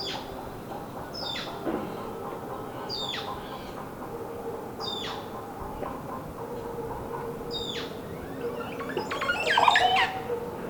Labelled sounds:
Montezuma Oropendola (Psarocolius montezuma)
- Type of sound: song